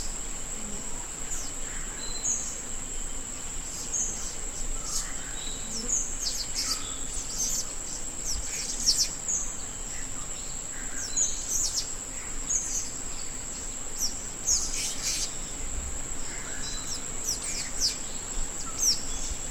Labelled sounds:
Principe Weaver (Ploceus princeps)
- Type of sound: call